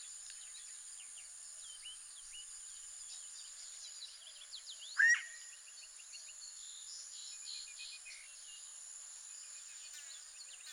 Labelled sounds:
Elegant Quail (Callipepla douglasii)
- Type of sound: song